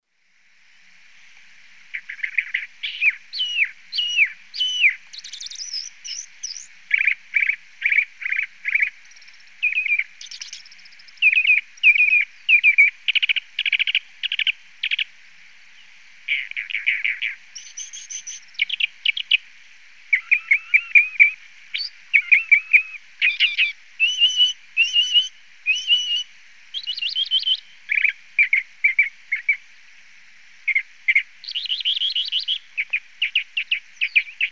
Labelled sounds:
Patagonian Mockingbird (Mimus patagonicus)
- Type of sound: song
- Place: Piedra Parada, Chubut, Argentina
- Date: 1999-02-04